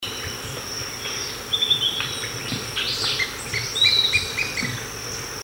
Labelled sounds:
Plumbeous-crowned Tyrannulet (Phyllomyias plumbeiceps)
- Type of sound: call
- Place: Zamora-Chinchipe: NNE Chito, Ecuador
- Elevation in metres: 1435
- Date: 1997-01-03 17:30